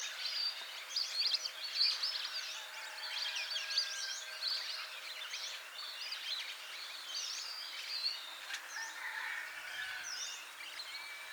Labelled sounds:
Lesser Whistling Duck (Dendrocygna javanica)
- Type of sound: call
- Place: Haiwei Wetland Park, Hainan, China
- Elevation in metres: 0
- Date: 2018-12-05 12:30